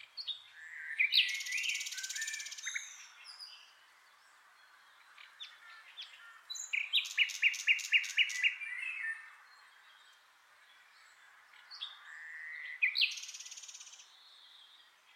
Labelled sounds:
Common Nightingale (Luscinia megarhynchos)
- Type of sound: song